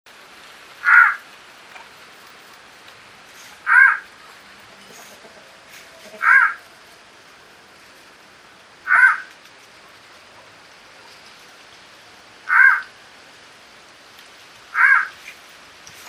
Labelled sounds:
Barred Antshrike (Thamnophilus doliatus)
- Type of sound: call
- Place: Reserva do Setor Sítio de Recreio Caraíbas-Goiânia, Goiás, Brazil
- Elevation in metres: 750
- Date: 2017-07-30 15:15